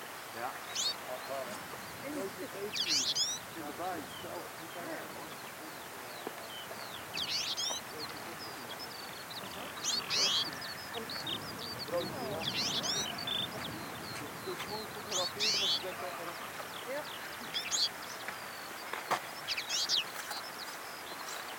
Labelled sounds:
Twite (Linaria flavirostris)
- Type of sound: song
- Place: Fair Isle, Shetland Islands, Scotland, United Kingdom
- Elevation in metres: 0
- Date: 2022-05-31 11:00